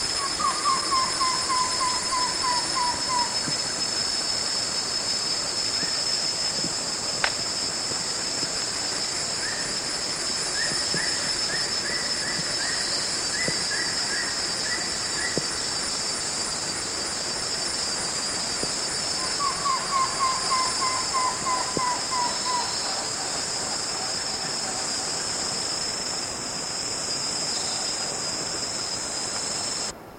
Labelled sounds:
Diard's Trogon (Harpactes diardii)
- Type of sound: song